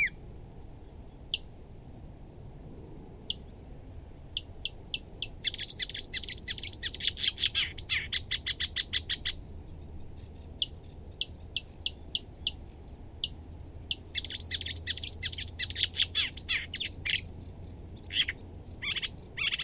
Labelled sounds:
Marsh Warbler (Acrocephalus palustris)
- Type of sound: song